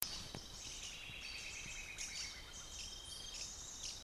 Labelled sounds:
Black-banded Woodcreeper (Dendrocolaptes picumnus)
- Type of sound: Song
- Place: RNA El Dorado, Sierra de Santa Marta, Magdalena, Colombia
- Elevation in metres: 1800